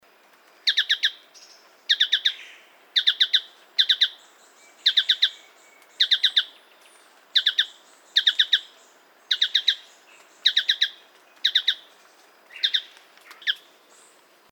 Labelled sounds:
Mouse-colored Tapaculo (Scytalopus speluncae)
- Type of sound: call
- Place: Intervales State Park. Carmo road, Brazil
- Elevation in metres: 800
- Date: 2004-04-07 08:35
- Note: Montane forest. Practically on the ground in dense undergrowth. This is Call D in our DVD-ROM 'Birds of Brazil'